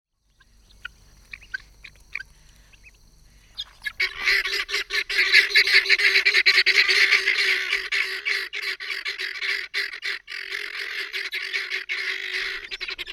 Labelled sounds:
Helmeted Guineafowl (Numida meleagris)
- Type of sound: call
- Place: Georgetown, Etheridge Shire, Queensland, Australia
- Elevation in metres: 300
- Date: 2022-02-01 08:00